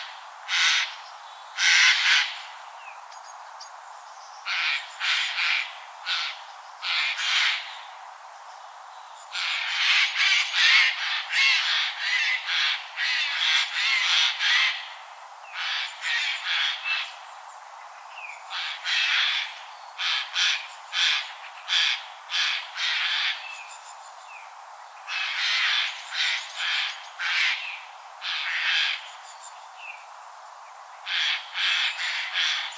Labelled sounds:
Eurasian Jay (Garrulus glandarius)